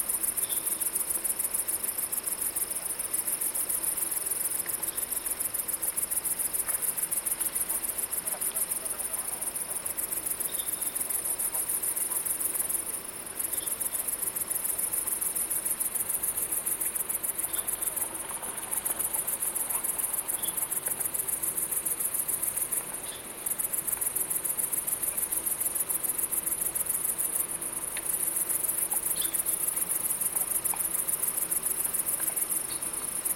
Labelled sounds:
Water Rail (Rallus aquaticus)